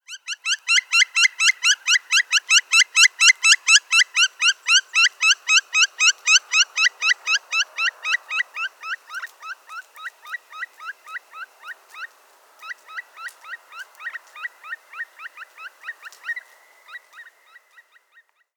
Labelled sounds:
Black Woodpecker (Dryocopus martius)
- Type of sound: flight call
- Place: Tromsdalen, Verdal, Nord-Trøndelag, Norway
- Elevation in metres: 260
- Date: 2016-02-09 13:00